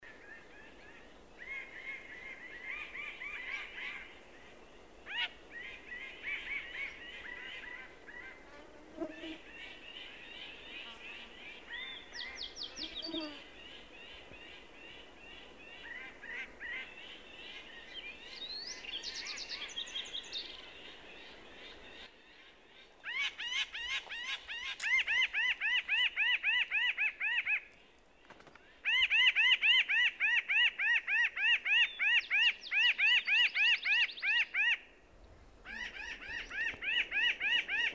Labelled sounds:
Pinyon Jay (Gymnorhinus cyanocephalus)
- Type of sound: call
- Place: La Corona Arriba, Sierra San Pedro Martir, Baja California, Mexico
- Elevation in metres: 2400
- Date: 2001-06-16
- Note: unless the background Fox Sparrow is a Green-tailed Towhee :)